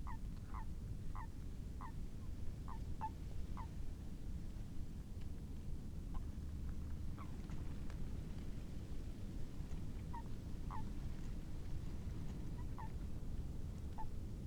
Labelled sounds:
Common Toad (Bufo bufo)
- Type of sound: advertisement call